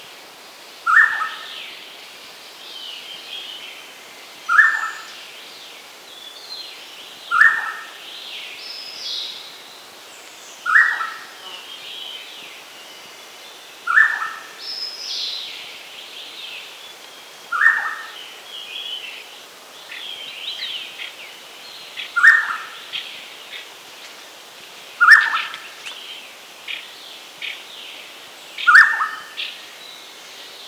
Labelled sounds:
Black-necklaced Scimitar Babbler (Erythrogenys erythrocnemis)
- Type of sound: duet, song
- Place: Taiwan, Nantou County, Taiwan Province
- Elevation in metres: 1200
- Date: 1984-07-12 10:15